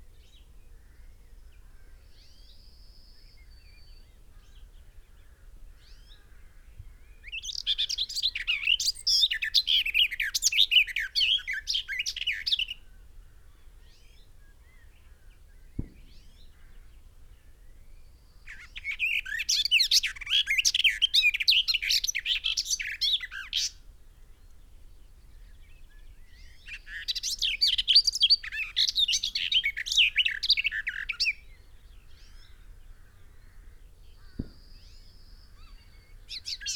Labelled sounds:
Garden Warbler (Sylvia borin)
- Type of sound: song